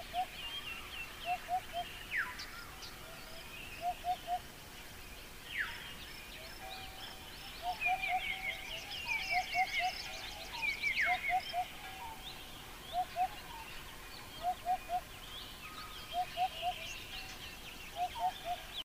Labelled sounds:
Eurasian Hoopoe (Upupa epops)
- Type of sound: song